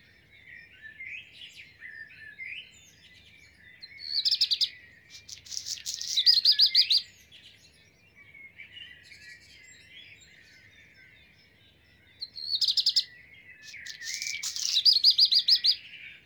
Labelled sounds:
Black Redstart (Phoenicurus ochruros)
- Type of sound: song